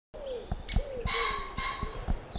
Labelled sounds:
Common Pheasant (Phasianus colchicus)
- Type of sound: call
- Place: Lympne, Kent, England, United Kingdom
- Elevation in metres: 80
- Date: 2022-04-28 09:00